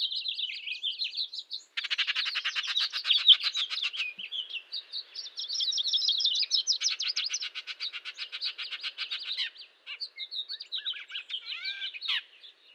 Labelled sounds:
Bullock's Oriole (Icterus bullockii)